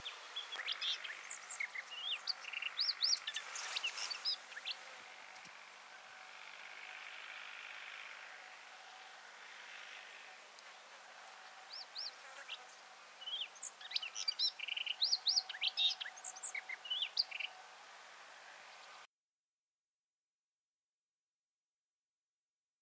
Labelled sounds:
Redthroat (Pyrrholaemus brunneus)
- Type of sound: song
- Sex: male
- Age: adult
- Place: Kalbarri, Shire of Northampton, Western Australia, Australia
- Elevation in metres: 40
- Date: 2020-12-08 06:00
- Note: Single male calling from scrub. Seems to contain some elements of mimicry (e.g. Singing Honeyeater). Apologies for the tractor noise in background - low frequency edit sub-1000hz to reduced noise